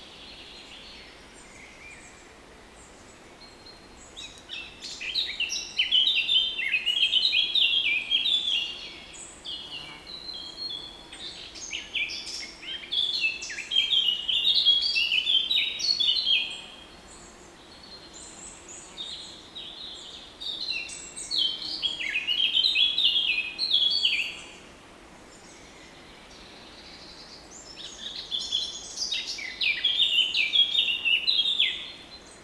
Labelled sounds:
Eurasian Blackcap (Sylvia atricapilla)
- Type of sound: song